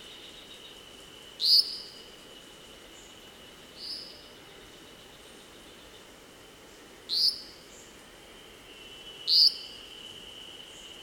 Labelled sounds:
Yellow-olive Flatbill (Tolmomyias sulphurescens)